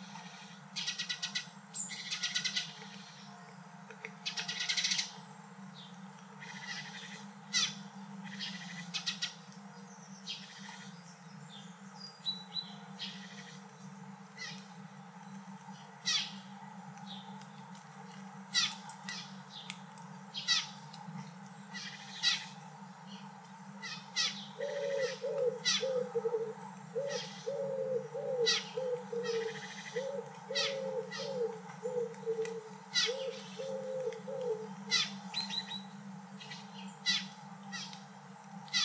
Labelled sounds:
Eurasian Tree Sparrow (Passer montanus)